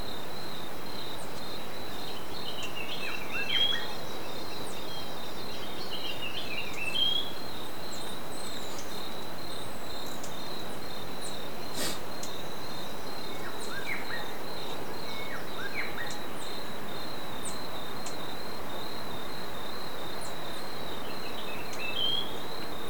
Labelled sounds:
Russet-crowned Warbler (Myiothlypis coronata)
- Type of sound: song
- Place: Cañón del río Barbas, Filandia, Quindío, Colombia
- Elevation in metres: 1800
- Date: 2007-11-19 05:58